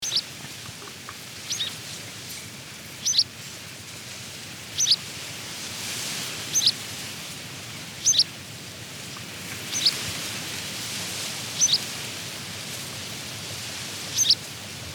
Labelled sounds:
White Wagtail (Motacilla alba)
- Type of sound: call
- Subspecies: leucopsis
- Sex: male
- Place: Fujin Hei Yupao National Wetlands Park, Heilongjiang, China
- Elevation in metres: 60
- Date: 2012-07-04 08:15
- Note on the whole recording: Same bird as XC113660. Based on range, this should be M. a. leucopsis, and it showed all the typical features of that subspecies - black back, black breast patch, extensive white forehead and face, but this particular male also had a narrow black eye-stripe, supposedly a feature of M. a. lugens